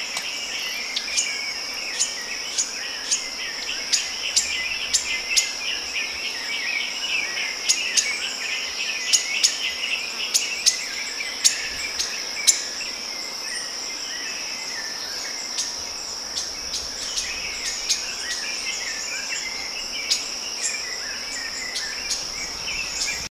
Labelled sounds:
Bannerman's Weaver (Ploceus bannermani)